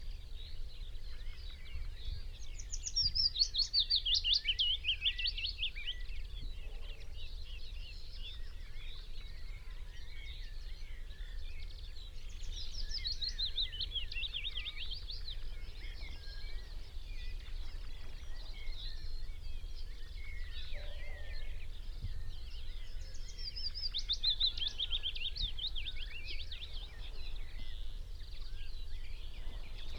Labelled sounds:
Willow Warbler (Phylloscopus trochilus)
- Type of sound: song
- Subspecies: trochilus
- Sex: male
- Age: adult
- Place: Ryedale District (near Helperthorpe), North Yorkshire, England, United Kingdom
- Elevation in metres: 80
- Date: 2020-06-19 06:24
- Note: Willow warbler song ... SASS on tripod to Zoom F6 ... not filtered ... background noise ... moisture falling from trees